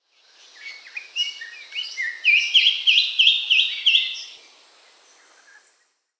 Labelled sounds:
Grey Whistler (Pachycephala simplex)
- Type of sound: song
- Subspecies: peninsulae
- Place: Julatten, Mareeba Shire, Queensland, Australia
- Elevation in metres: 440
- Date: 2017-01-19 17:00